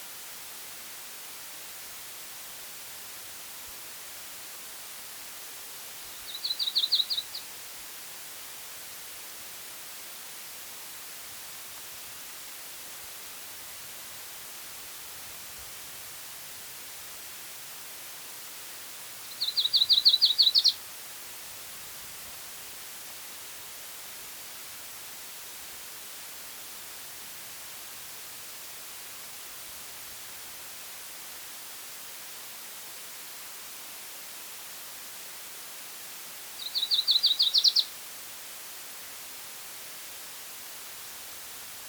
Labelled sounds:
Grace's Warbler (Setophaga graciae)
- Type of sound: song
- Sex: male
- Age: adult
- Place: Mono Mills, Mono County, California, United States
- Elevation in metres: 2200
- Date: 2022-07-01 07:30
- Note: Audio-technica ATR 6550 mic Tascam DR-05 Audacity